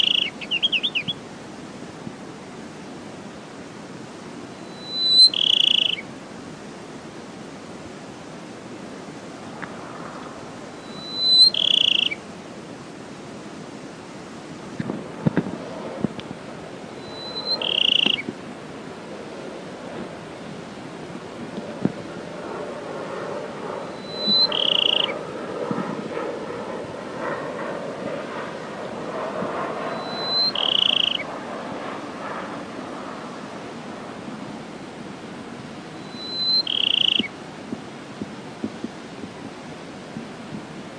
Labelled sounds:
African Rock Pipit (Anthus crenatus)
- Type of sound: song